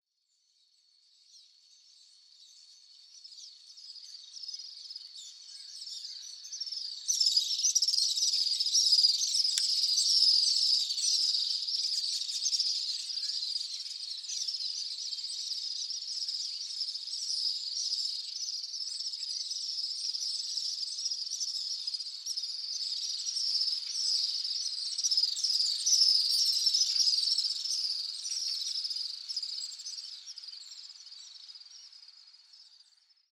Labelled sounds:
Little Swift (Apus affinis)
- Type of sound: call, flight call
- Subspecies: aerobates
- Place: Mtubatuba (near Saint Lucia), uMkhanyakude District Municipality, KwaZulu-Natal, South Africa
- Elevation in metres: 0
- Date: 2022-12-12 09:07
- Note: Calls near colony under bridge